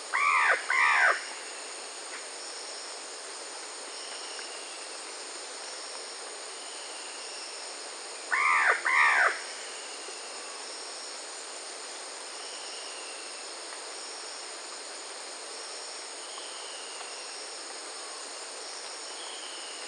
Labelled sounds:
Small Crow (Corvus samarensis)
- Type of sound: call